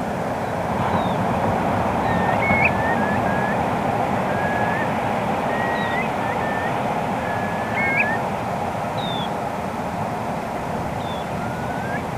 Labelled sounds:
Common Ringed Plover (Charadrius hiaticula)
- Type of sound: nocturnal flight call